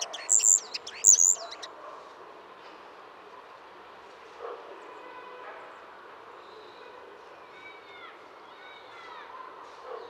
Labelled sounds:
Spotless Starling (Sturnus unicolor)
- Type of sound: song